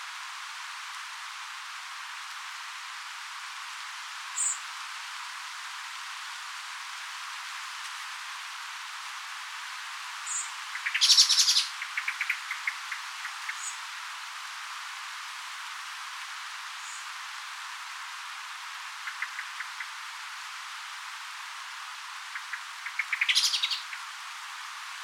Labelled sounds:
Common Blackbird (Turdus merula)
- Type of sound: call